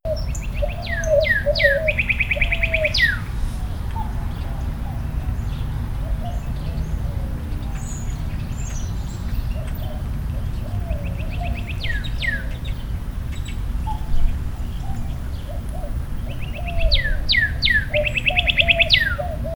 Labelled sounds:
Northern Cardinal (Cardinalis cardinalis)
- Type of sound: song
- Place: Texas (near Houston), Harris County, Texas, United States
- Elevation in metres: 10
- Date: 2017-07-16 09:09
- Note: Recording was normalized to -3 dB